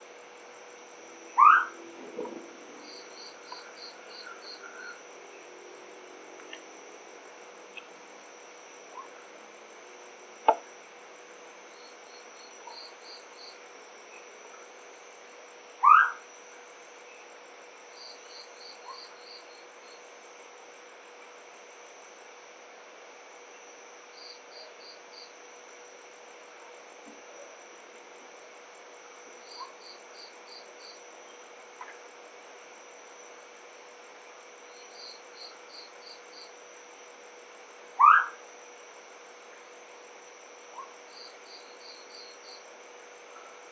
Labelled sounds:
Sunda Scops Owl (Otus lempiji)
- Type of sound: aberrant, song
- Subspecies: lempiji
- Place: Kecamatan Pakem, Kabupaten Sleman, Daerah Istimewa Yogyakarta, Indonesia
- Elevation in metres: 460
- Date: 2021-07-07 23:00
- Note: Zoom H5 + SGH-6 Shotgun Capsule. High pass filter 6dB at 450Hz and low pass filter 6db 5000 Hz, amplified to -3dB. Possibly an immature with imperfect call (at 0:01 , 0:16 and 0:38 followed by a mature individual (parent?) with typical call in the background at 0:13 , 0:19, 0:30 and 0:41